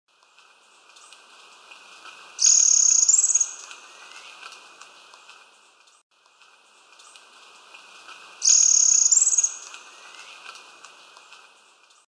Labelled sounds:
Bronze-olive Pygmy Tyrant (Pseudotriccus pelzelni)
- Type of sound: song
- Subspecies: annectens
- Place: Esmeraldas: El Cristal Alto, Río Pachamama valley, Ecuador
- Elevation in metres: 1250